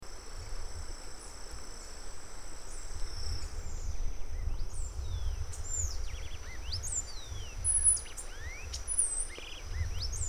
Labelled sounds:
Black-goggled Tanager (Trichothraupis melanops)
- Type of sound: song
- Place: Forestal Belga (Cruce Caballero), San Pedro, Misiones, Argentina
- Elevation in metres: 420
- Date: 2019-10-18 10:00